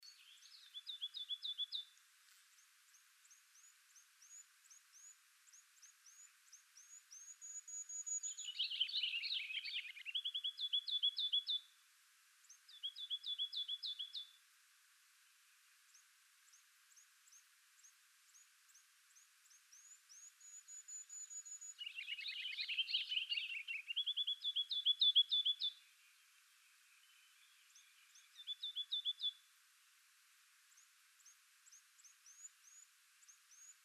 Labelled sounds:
Ruby-crowned Kinglet (Corthylio calendula)
- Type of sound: song
- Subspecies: calendula
- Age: adult
- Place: Wheeler Peak CG, Great Basin NP, Nevada, United States
- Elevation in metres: 3000
- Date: 2018-06-07 17:10